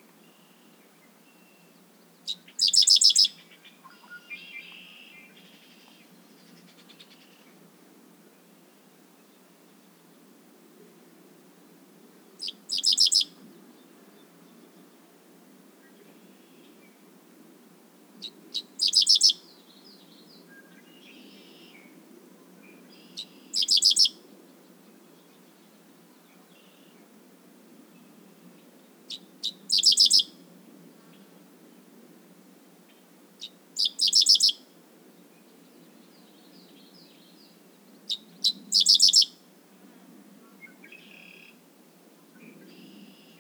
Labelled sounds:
Dickcissel (Spiza americana)
- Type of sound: song